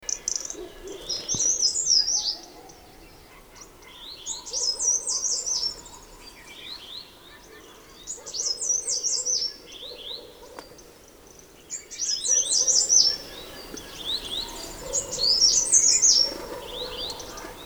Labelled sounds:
Grey-hooded Warbler (Phylloscopus xanthoschistos)
- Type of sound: song
- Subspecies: xanthoschistos
- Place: Devalsari, Uttarakhand, India
- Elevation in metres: 1640
- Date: 2018-03-17 06:54